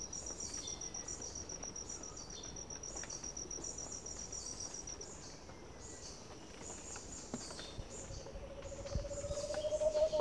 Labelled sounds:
Scaled Antpitta (Grallaria guatimalensis)
- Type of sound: song